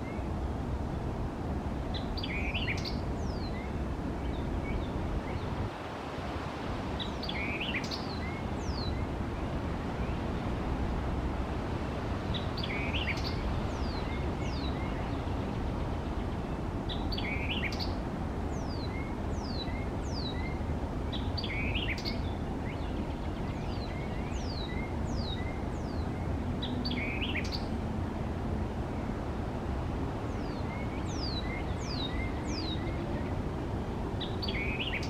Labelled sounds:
White-eyed Vireo (Vireo griseus)
- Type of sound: song